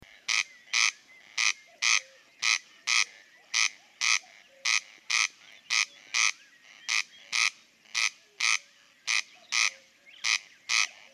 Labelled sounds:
Corn Crake (Crex crex)
- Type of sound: song
- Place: Kamińsk, Warmińsko-Mazurskie Voivodeship, Poland
- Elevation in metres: 100
- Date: 2012-06-15 4:00